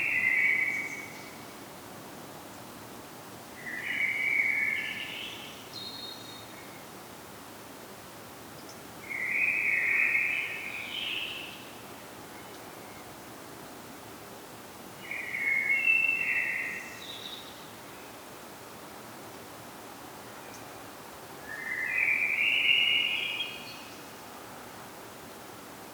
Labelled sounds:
Common Blackbird (Turdus merula)
- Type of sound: song